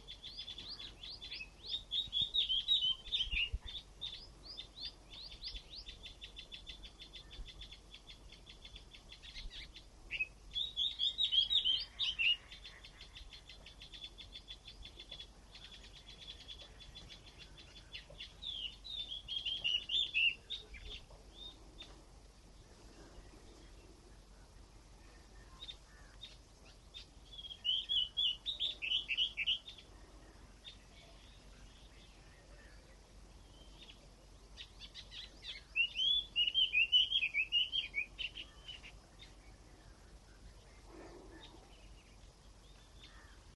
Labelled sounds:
Spiny Babbler (Turdoides nipalensis)
- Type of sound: song